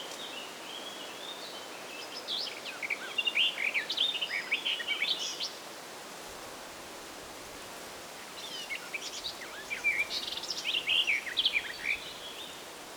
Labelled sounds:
Garden Warbler (Sylvia borin)